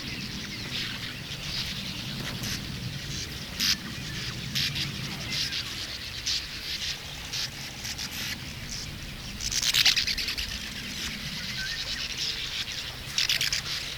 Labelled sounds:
Sand Martin (Riparia riparia)